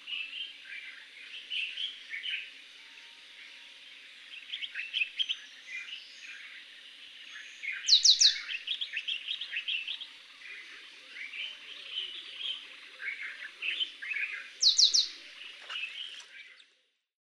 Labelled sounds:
African Pied Wagtail (Motacilla aguimp)